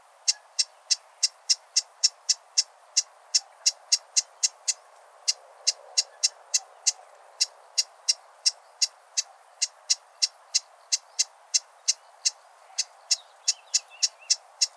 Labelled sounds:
Lanceolated Warbler (Locustella lanceolata)
- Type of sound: call